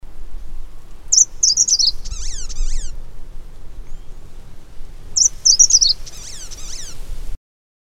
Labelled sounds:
Grey-sided Bush Warbler (Cettia brunnifrons)
- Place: Pele La, Bhutan
- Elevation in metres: 3450
- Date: 2010-01-05